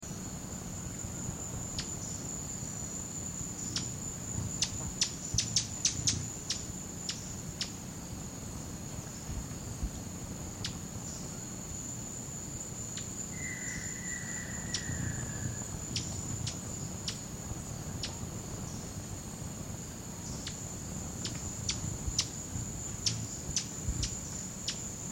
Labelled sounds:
Fiery Topaz (Topaza pyra)
- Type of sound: Tsick notes
- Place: San Carlos del Rio Negro, Amazonas, Venezuela
- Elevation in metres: 119
- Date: 1985-09-17
- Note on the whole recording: Male hawking insects over small stream